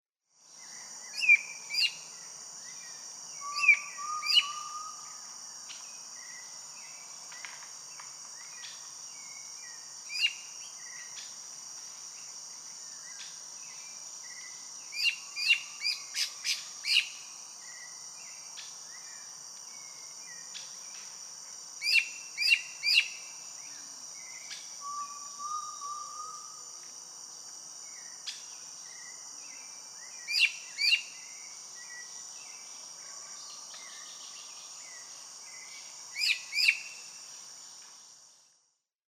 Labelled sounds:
Hauxwell's Thrush (Turdus hauxwelli)
- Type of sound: call
- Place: Rio Branco, Acre, Brazil
- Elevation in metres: 200
- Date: 2013-07-11 16:30